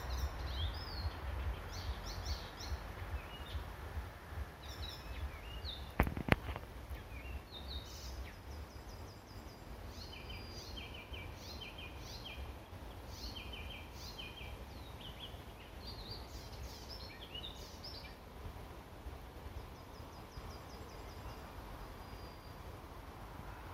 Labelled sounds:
Icterine Warbler (Hippolais icterina)
- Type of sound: song